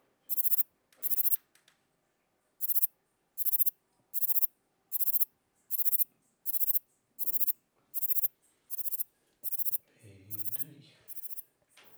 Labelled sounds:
Platycleis intermedia
- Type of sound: calling song